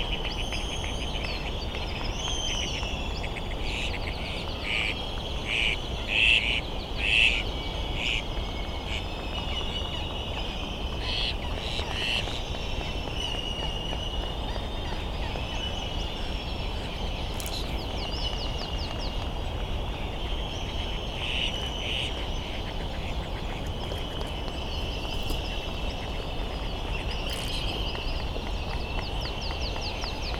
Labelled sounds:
Laysan Duck (Anas laysanensis)
- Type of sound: call